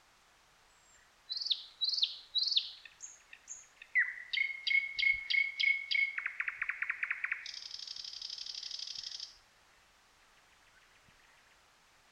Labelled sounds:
Thrush Nightingale (Luscinia luscinia)
- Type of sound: song
- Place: Vorpommern-Greifswald (near Mölschow), Mecklenburg-Vorpommern, Germany
- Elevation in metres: 10
- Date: 2023-05-19 01:30